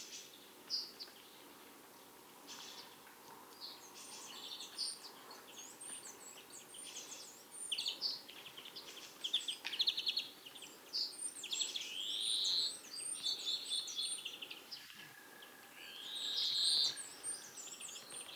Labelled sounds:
European Greenfinch (Chloris chloris)
- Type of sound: song